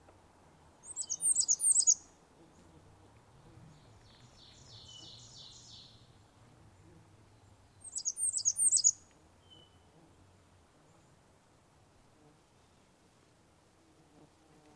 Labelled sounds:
Blackburnian Warbler (Setophaga fusca)
- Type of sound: call, song
- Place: October Mountain State Forest, Washington, Berkshire County, Massachusetts, United States
- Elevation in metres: 550
- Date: 2018-05-06 11:30
- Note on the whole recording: While foraging